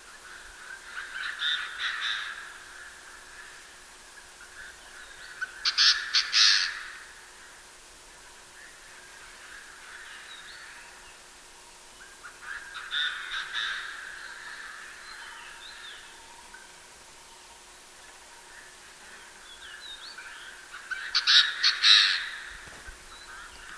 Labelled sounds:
Chinese Francolin (Francolinus pintadeanus)
- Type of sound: call